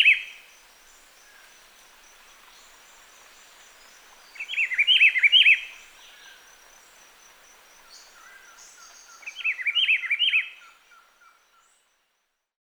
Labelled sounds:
Rufous-browed Peppershrike (Cyclarhis gujanensis)
- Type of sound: canto